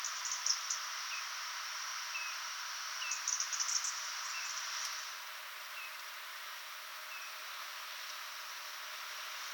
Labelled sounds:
Eurasian Dotterel (Charadrius morinellus)
- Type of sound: nocturnal flight call
- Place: Île-de-Sein, Finistère, Bretagne, France
- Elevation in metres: 0
- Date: 2021-09-23 06:00